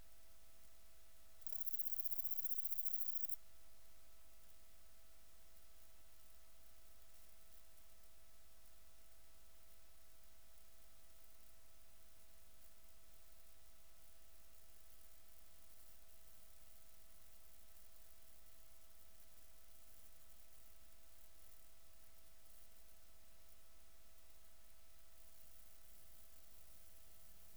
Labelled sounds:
Pyrenean Bush-cricket (Antaxius hispanicus)